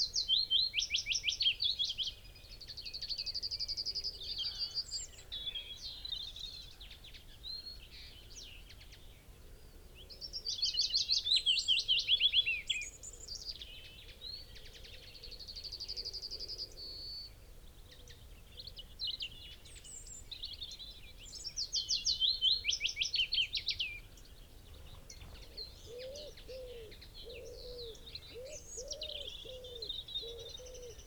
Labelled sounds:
Willow Warbler (Phylloscopus trochilus)
- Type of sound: song